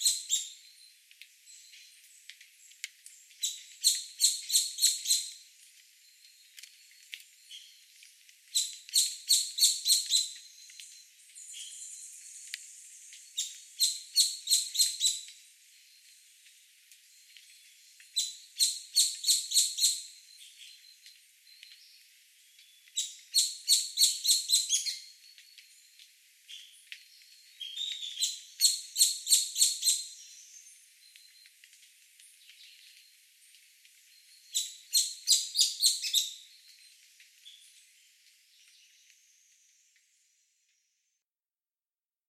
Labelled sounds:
Streak-capped Treehunter (Thripadectes virgaticeps)
- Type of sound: song